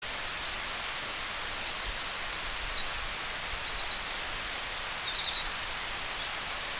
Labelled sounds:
Eurasian Wren (Troglodytes troglodytes)
- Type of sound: song
- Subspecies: taivanus
- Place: Yushan Main Peak Trail (to Yushan Main Peak), Yushan National Park, Taiwan
- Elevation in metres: 3500
- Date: 2011-07-03 05:48